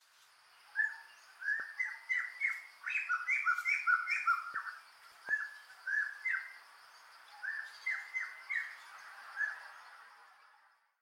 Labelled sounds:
White-crested Laughingthrush (Garrulax leucolophus)
- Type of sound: song
- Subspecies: diardi
- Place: Bang Phra reservoir, Chon Buri, Thailand
- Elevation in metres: 30
- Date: 2016-05-22 15:30